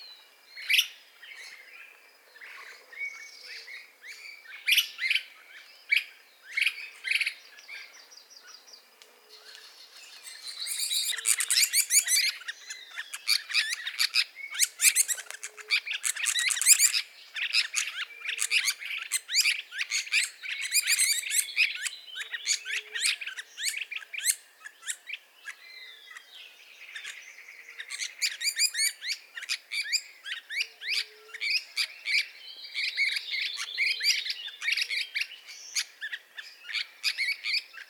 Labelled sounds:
Nutting's Flycatcher (Myiarchus nuttingi)
- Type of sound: call